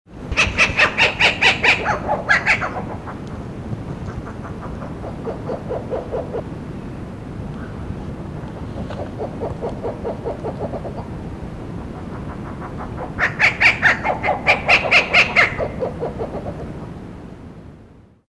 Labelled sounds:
Rufous-legged Owl (Strix rufipes)
- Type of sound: call
- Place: PN Los Alerces-Lago Verde, Chubut, Argentina